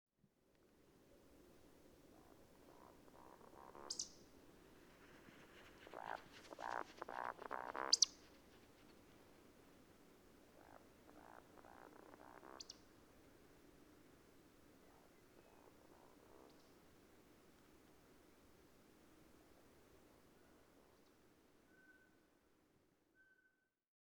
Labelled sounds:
Eurasian Woodcock (Scolopax rusticola)
- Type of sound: flight call
- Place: Björsjön, Hjo Västergötland, Sweden
- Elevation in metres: 190
- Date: 2015-03-18 18:33